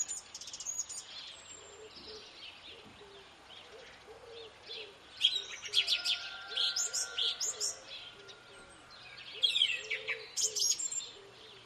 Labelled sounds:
Song Thrush (Turdus philomelos)
- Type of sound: song